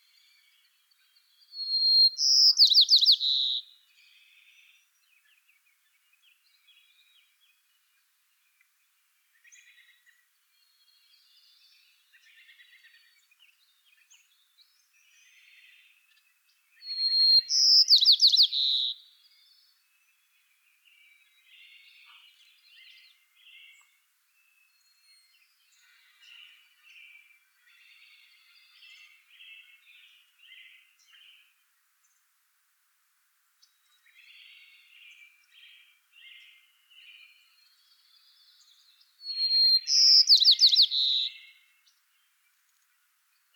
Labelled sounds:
White-crowned Sparrow (Zonotrichia leucophrys)
- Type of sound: song